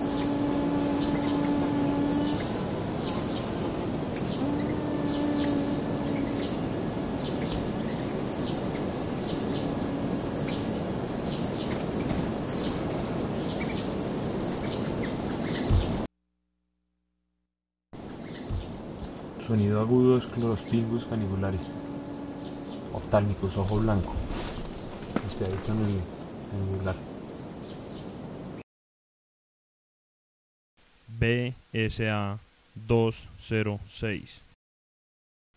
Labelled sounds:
Common Bush Tanager (Chlorospingus flavopectus)